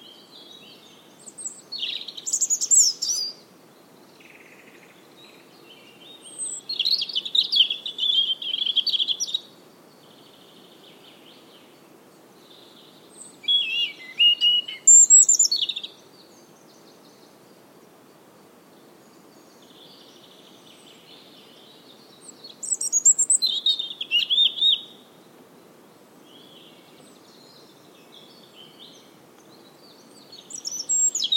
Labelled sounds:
European Robin (Erithacus rubecula)
- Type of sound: song